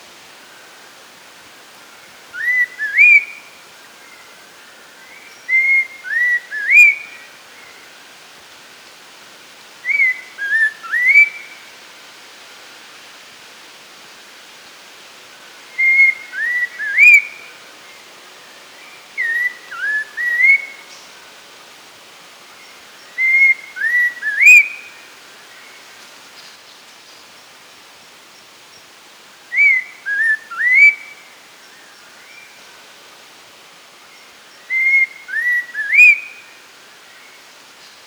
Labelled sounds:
Abbott's Babbler (Malacocincla abbotti)
- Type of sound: song
- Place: Tambon Mu Si, Amphoe Pak Chong, Chang Wat Nakhon Ratchasima, Thailand
- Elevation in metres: 750
- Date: 1983-03-09 09:10